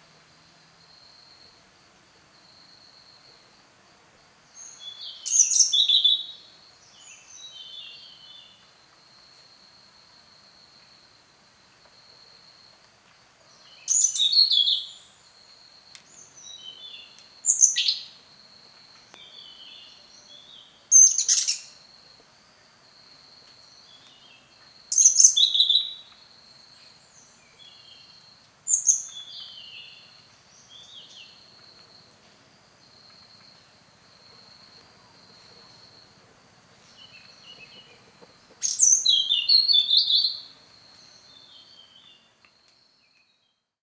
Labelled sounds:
Hainan Blue Flycatcher (Cyornis hainanus)
- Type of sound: song